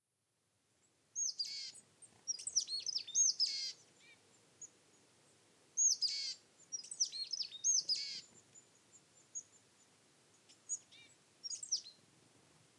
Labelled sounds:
Boreal Chickadee (Poecile hudsonicus)
- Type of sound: call
- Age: adult
- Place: Unorganized Yukon, Yukon, Yukon, Canada
- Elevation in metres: 240
- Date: 2019-05-04 07:45